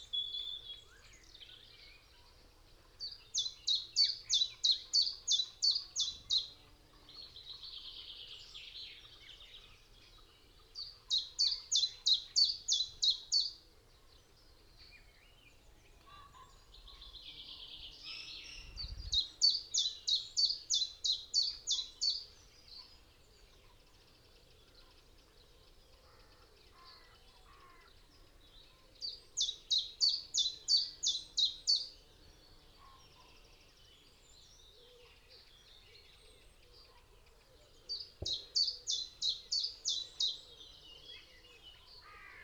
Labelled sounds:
Common Chiffchaff (Phylloscopus collybita)
- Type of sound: song